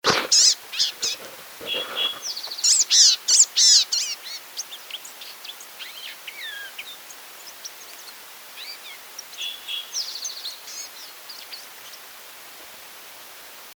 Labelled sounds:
Blue-grey Gnatcatcher (Polioptila caerulea)
- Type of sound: song
- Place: Bassie Canyon, Desatoya Range, Churchill County, Nevada, United States
- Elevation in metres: 2000
- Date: 2017-06-10 07:30